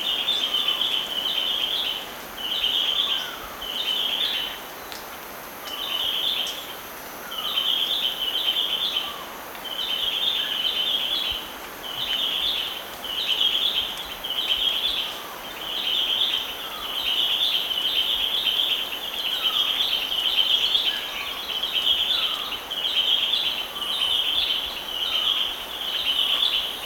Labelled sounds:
Dapple-throat (Arcanator orostruthus)
- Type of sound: call